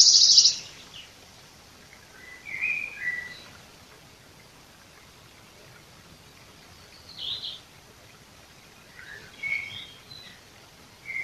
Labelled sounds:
Wood Warbler (Phylloscopus sibilatrix)
- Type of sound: song